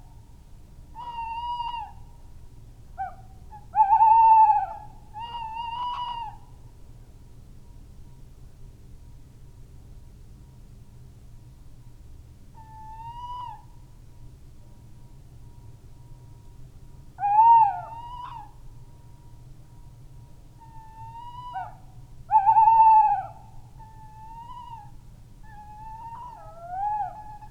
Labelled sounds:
Tawny Owl (Strix aluco)
- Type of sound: song